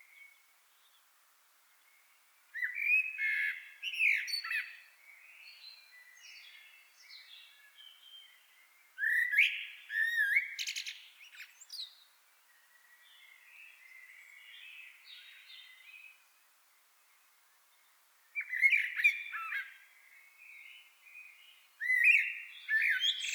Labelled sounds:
Common Blackbird (Turdus merula)
- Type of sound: dawn song